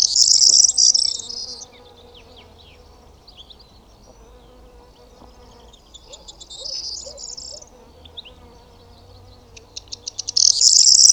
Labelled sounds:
Corn Bunting (Emberiza calandra)
- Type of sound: song